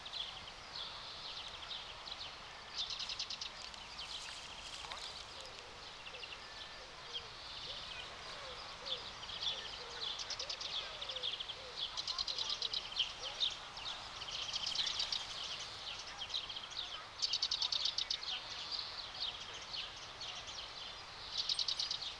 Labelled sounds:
Sardinian Warbler (Curruca melanocephala)
- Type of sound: call, People
- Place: Paphos, Paphos, Cyprus
- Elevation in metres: 0
- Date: 2024-04-06 09:00